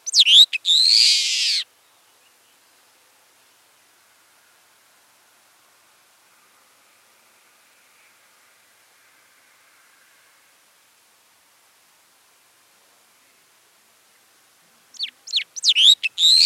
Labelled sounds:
Long-tailed Meadowlark (Leistes loyca)
- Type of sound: song